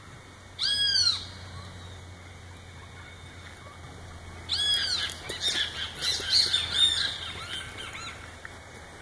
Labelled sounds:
Great Kiskadee (Pitangus sulphuratus)
- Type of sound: call
- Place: Floresta Amazonica Hotel, Alta Floresta, MT, Brazil
- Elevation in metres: 280
- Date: 2017-10-22 07:30